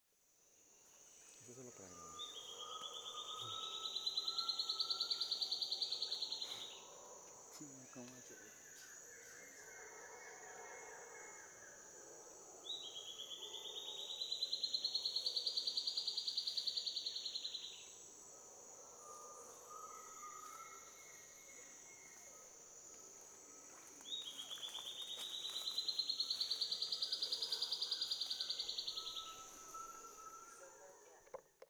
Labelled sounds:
Silvered Antbird (Sclateria naevia)
- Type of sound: song
- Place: Reserva Natural Playa Guio, San José del Guaviare, Guaviare, Colombia
- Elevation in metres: 180
- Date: 2013-06-29 07:21